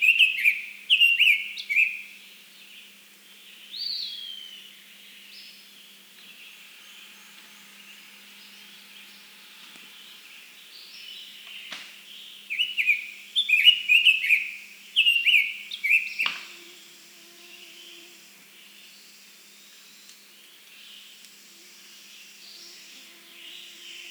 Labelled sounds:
Summer Tanager (Piranga rubra)
- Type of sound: song